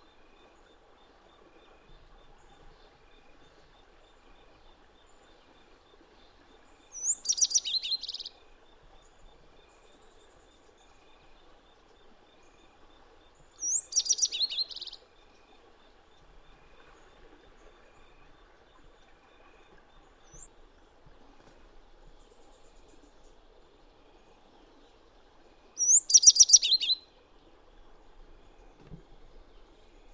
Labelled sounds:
Oaxaca Sparrow (Aimophila notosticta)
- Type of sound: song